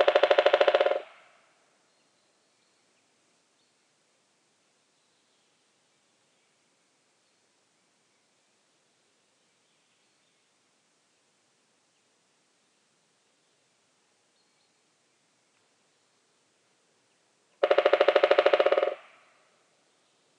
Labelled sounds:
Eurasian Three-toed Woodpecker (Picoides tridactylus)
- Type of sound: drumming